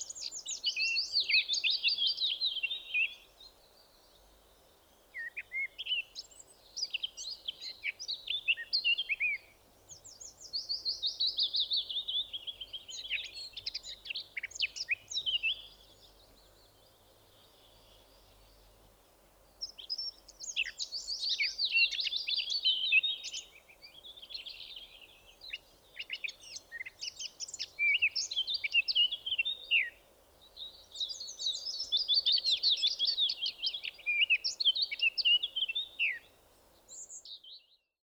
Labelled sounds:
Eurasian Blackcap (Sylvia atricapilla)
- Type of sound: song